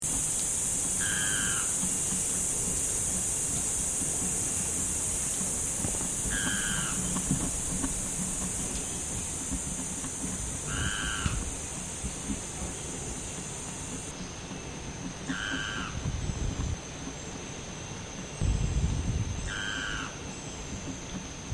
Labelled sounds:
Southern Bentbill (Oncostoma olivaceum)
- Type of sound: call
- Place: Canopy Tower, Panama
- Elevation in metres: 200
- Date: 2007-01-03 2:00